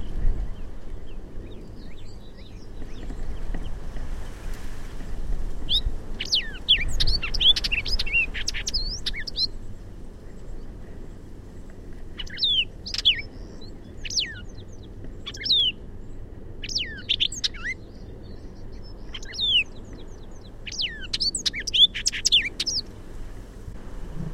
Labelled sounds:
Hooded Oriole (Icterus cucullatus)